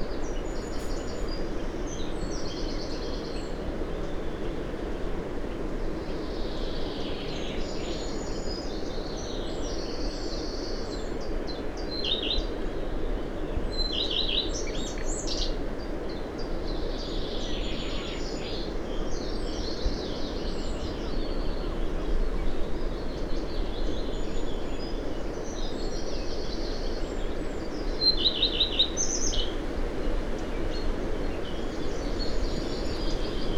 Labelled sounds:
Common Redstart (Phoenicurus phoenicurus)
- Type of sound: song